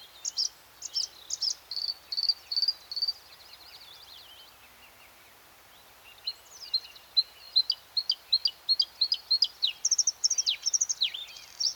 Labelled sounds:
Bluethroat (Luscinia svecica)
- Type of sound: song